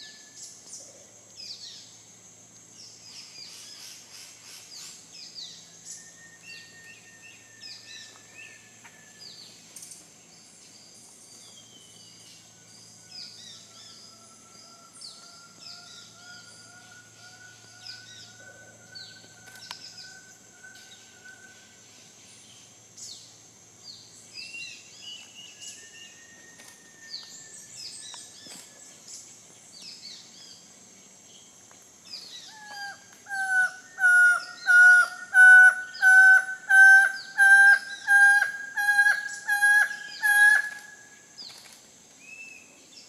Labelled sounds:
Slaty-backed Forest Falcon (Micrastur mirandollei)
- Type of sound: song